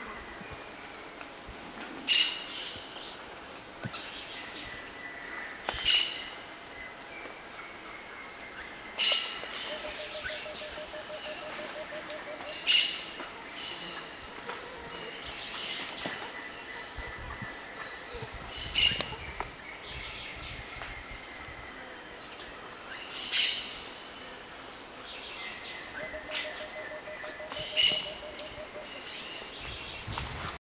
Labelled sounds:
Scarlet-hooded Barbet (Eubucco tucinkae)
- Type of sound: song